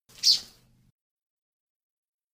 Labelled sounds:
Richard's Pipit (Anthus richardi)
- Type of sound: call
- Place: Fair Isle, Shetland Islands, Scotland, United Kingdom
- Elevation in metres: 50
- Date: 2018-09-11 19:00
- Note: Recording not edited significantly. Recording of bird whilst in the hand, which had been trapped, ringed and subsequently released. Presumably an alarm call, although probably indistinguishable from calls the bird made whilst heard in the field earlier in the day. First calendar year bird with full set of juvenile greater and median coverts